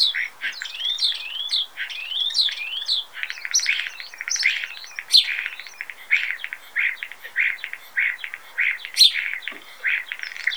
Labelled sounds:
Common Starling (Sturnus vulgaris)